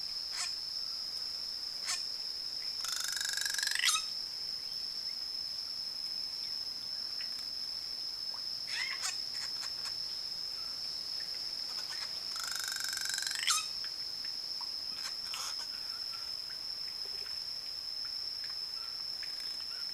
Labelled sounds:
Racket-tailed Treepie (Crypsirina temia)
- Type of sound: call